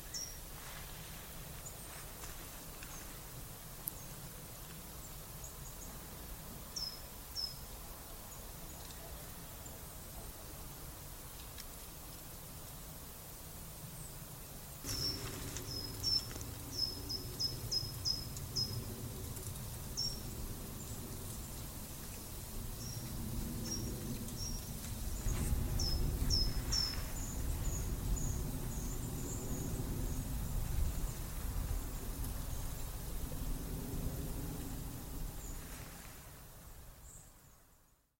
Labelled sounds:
Short-toed Treecreeper (Certhia brachydactyla)
- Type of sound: call
- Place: Königstuhl Heidelberg, Germany
- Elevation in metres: 550
- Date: 2021-11-24 10:49